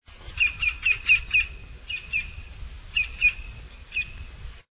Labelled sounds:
Campo Flicker (Colaptes campestris)
- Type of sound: alarm call, call
- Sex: female, male
- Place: Estancia S. Juan Poriahu, Corrientes -27.42, -57.11, Argentina
- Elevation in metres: 70
- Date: 1998-04-09 16:30
- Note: Calls of a flicker perched on a termite mound in a natural pasture